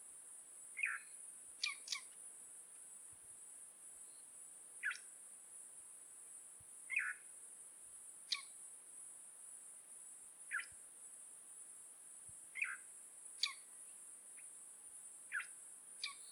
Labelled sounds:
Fork-tailed Drongo (Dicrurus adsimilis)
- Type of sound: song
- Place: Malu, Naivasha, Nakuru County, Kenya
- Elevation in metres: 2100
- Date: 2015-11-21 18:00